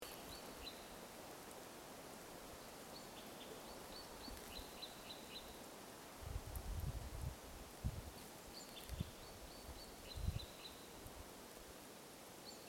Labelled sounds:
Red Crossbill (Loxia curvirostra)
- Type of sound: song
- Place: Meeksi Parish, Tartumaa, Estonia
- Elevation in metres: 40
- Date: 2015-02-24 07:30